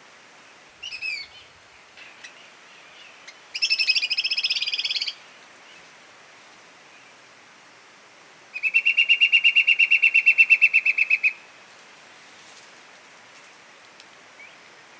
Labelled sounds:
Western Fire-eye (Pyriglena maura)